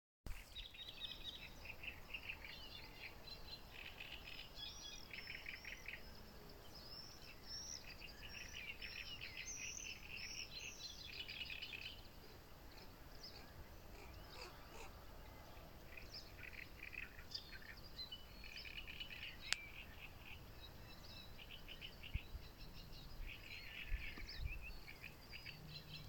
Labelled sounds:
Great Reed Warbler (Acrocephalus arundinaceus)
- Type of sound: song
- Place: Stjärnorp, Linköping Municipality, Östergötland County, Sweden
- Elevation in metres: 30
- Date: 2022-06-04 20:39